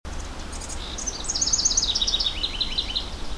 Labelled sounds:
House Wren (Troglodytes aedon)
- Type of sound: song
- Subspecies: parkmanii
- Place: Lundbreck Falls, AB, Canada
- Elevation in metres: 1300
- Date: 2012-05-17 09:00